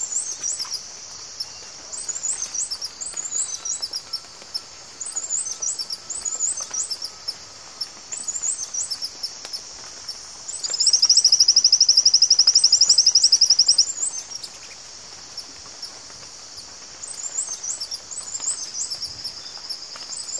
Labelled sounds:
Straight-billed Hermit (Phaethornis bourcieri)
- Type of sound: song